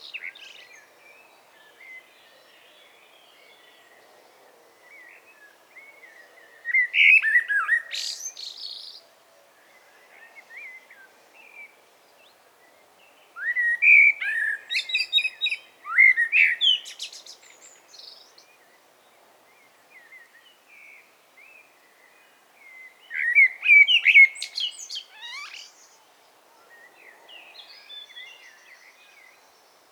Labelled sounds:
Common Blackbird (Turdus merula)
- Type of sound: song